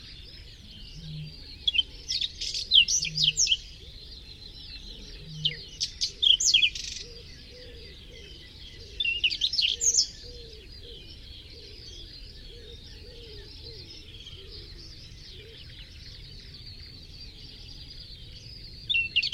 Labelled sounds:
Whinchat (Saxicola rubetra)
- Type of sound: song